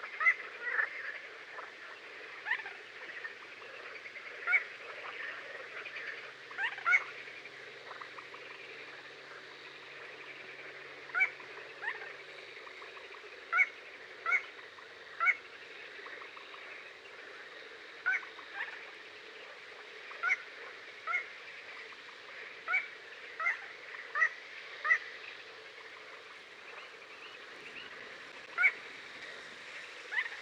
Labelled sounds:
Little Crake (Zapornia parva)
- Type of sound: song